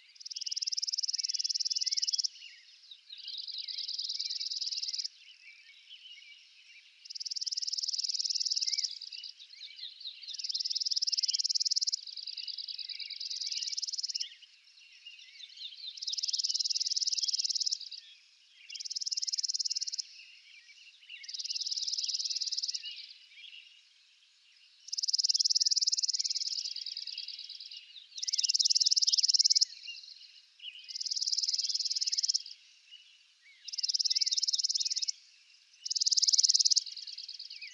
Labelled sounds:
Chipping Sparrow (Spizella passerina)
- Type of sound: song